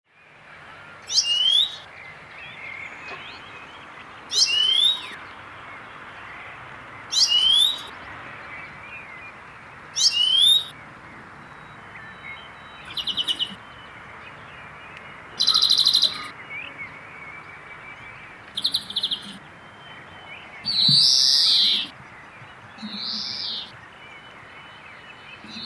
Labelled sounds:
European Greenfinch (Chloris chloris)
- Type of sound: call, song
- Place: Goražde, Bosnia Herzegovina
- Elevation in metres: 380
- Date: 2017-07-12 16:00
- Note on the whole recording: Zelendur